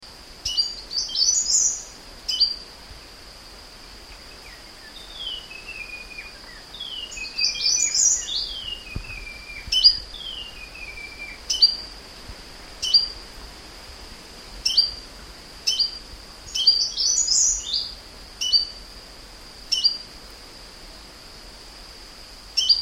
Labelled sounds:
Timor Leaf Warbler (Phylloscopus presbytes)
- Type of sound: song
- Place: Mt Manucocco, Atauro Island, East Timor
- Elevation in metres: 850
- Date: 2014-03-21 10:00